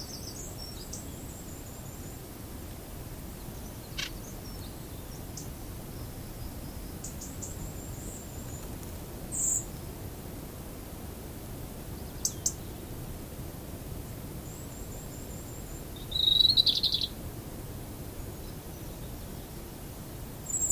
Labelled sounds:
Eurasian Reed Warbler (Acrocephalus scirpaceus)
- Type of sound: call